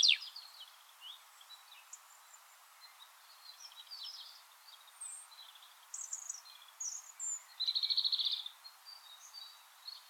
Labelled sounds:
European Robin (Erithacus rubecula)
- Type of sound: song